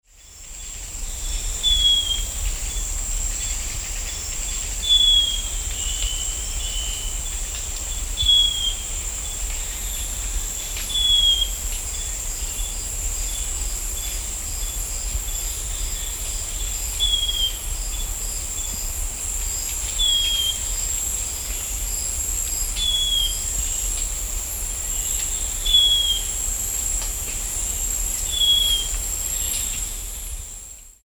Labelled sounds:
Tawny-faced Gnatwren (Microbates cinereiventris)
- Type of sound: song, female?
- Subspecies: cinereiventris
- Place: Esmeraldas: Playa de Oro, village and vicinity, Río Santiago, Ecuador
- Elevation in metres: 90
- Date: 1997-06-08